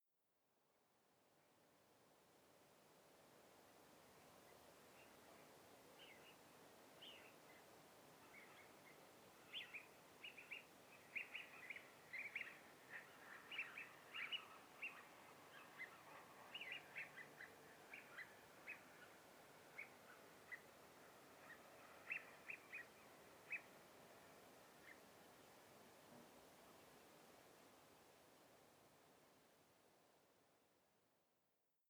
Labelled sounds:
Eurasian Wigeon (Mareca penelope)
- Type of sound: flight call
- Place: Arnhem, Arnhem, Gelderland, Netherlands
- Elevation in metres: 10
- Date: 2017-03-12 23:02